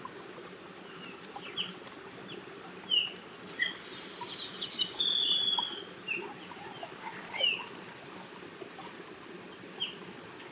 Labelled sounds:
Chopi Blackbird (Gnorimopsar chopi)
- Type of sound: song